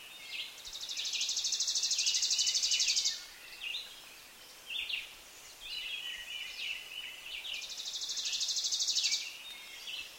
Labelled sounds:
Chipping Sparrow (Spizella passerina)
- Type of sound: dawn song?
- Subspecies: passerina
- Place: Agatha A. Durland Scout Reservation, Putnam Valley, New York, United States
- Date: 2013-05-11 6:30